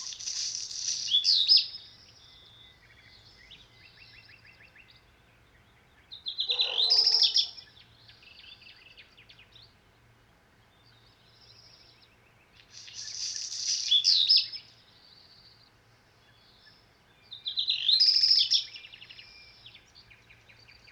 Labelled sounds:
Black Redstart (Phoenicurus ochruros)
- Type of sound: song